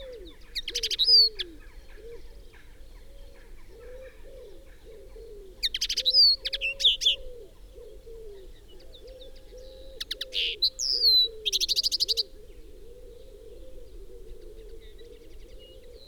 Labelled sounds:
Common Linnet (Linaria cannabina)
- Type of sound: song